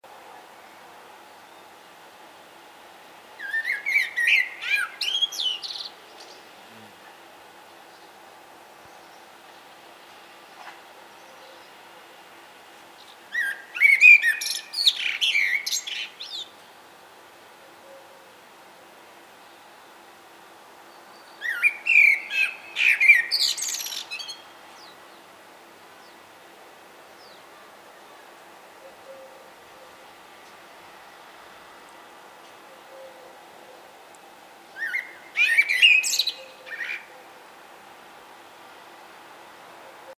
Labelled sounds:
Common Blackbird (Turdus merula)
- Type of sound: song
- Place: Brac, Postira env., Croatia
- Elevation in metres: 110
- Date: 2019-06-19 11:34
- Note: Blackbird common in villages and pineforest